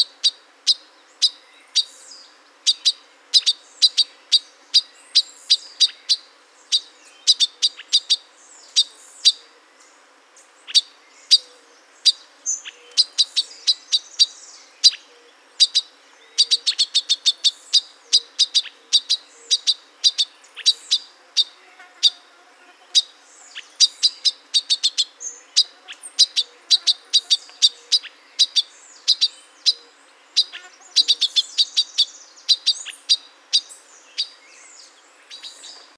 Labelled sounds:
Huallaga Tanager (Ramphocelus melanogaster)
- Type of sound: call